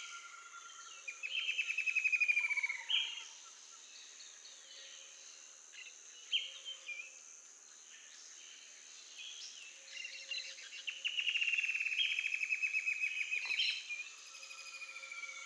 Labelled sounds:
Straight-billed Woodcreeper (Dendroplex picus)
- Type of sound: song